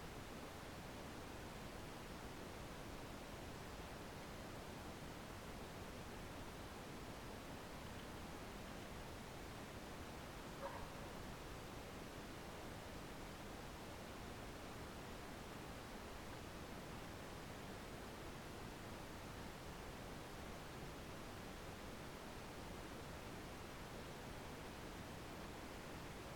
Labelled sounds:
Common Moorhen (Gallinula chloropus)
- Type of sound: nocturnal flight call